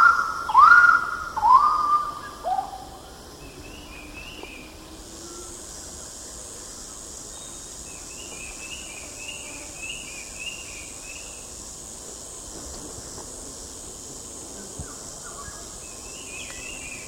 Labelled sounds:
Pale-billed Sicklebill (Drepanornis bruijnii)
- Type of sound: song